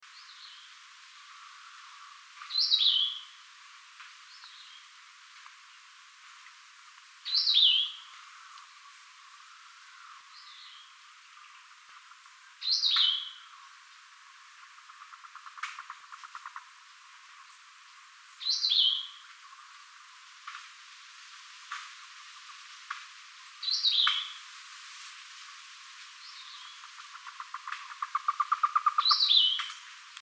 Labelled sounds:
Cuban Vireo (Vireo gundlachii)
- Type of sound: song
- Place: Los Hondones (approximate), Matanzas Province, Cuba
- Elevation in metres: 15
- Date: 2011-02-18 08:25